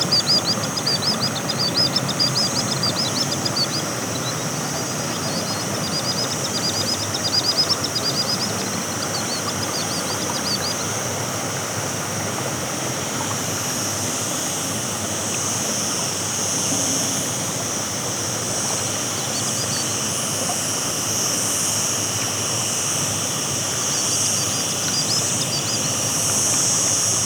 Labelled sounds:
Common Sandpiper (Actitis hypoleucos)
- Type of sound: call
- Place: Luz de Tavira, Tavira, Faro, Portugal
- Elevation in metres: 0
- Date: 2019-08-14 12:02